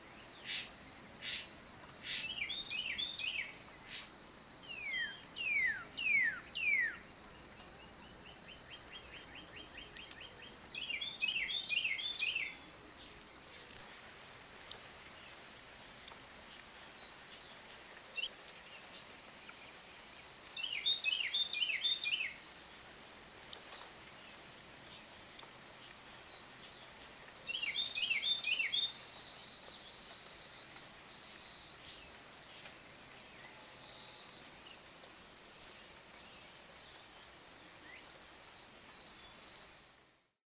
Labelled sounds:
American Redstart (Setophaga ruticilla)
- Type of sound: call